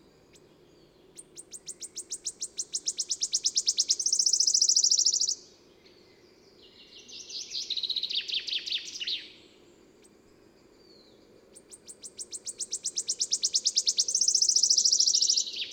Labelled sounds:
Wood Warbler (Phylloscopus sibilatrix)
- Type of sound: song